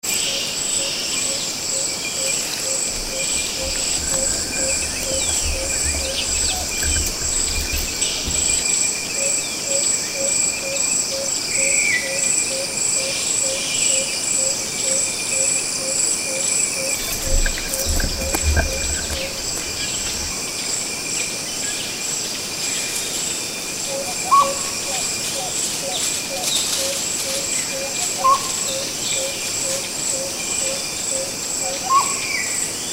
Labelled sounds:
Hairy-breasted Barbet (Tricholaema hirsuta)
- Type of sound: song
- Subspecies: hirsuta
- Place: Bobiri Butterfly Reserve, Ghana
- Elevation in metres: 200
- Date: 2010-03-09